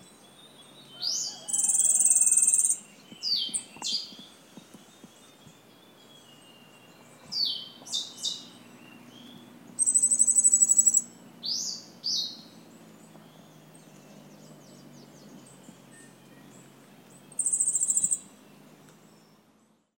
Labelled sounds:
Yellow-faced Grassquit (Tiaris olivaceus)
- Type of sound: song